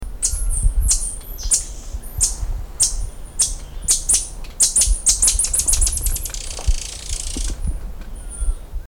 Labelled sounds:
Dusky Bush Tanager (Chlorospingus semifuscus)
- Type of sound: song
- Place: Bellavista, Tandayapa, Ecuador
- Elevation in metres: 2200
- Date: 2005-03-08 11:00